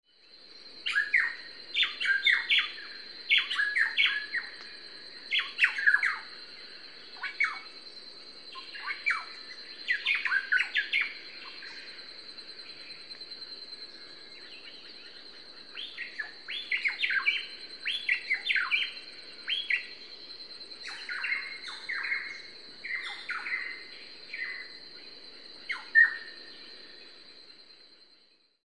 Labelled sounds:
Kikau (Foulehaio procerior)
- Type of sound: call, song
- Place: Abaca, Waterfall Track, Koroyanitu Heritage Park, Viti Levu, Fiji
- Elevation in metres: 600
- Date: 2012-06-05 07:23
- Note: Song and calls of several individuals in dense forest. Recording equipment: Telinga Pro 7 stereo dat mic, sound devices 702